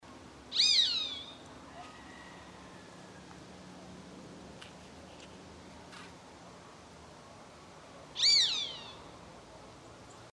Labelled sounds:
Roadside Hawk (Rupornis magnirostris)
- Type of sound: call, song
- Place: Medellín, Antioquia, Colombia
- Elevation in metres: 2100
- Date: 2016-12-29 13:30